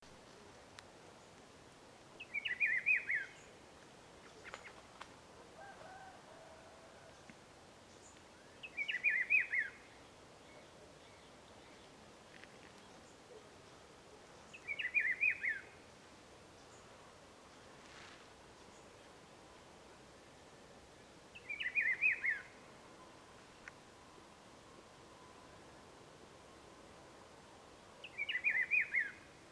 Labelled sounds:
Black-billed Peppershrike (Cyclarhis nigrirostris)
- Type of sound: song
- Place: Mirador Cerro Verde, Santa Elena, Colombia
- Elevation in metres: 2600
- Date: 2017-10-10 08:30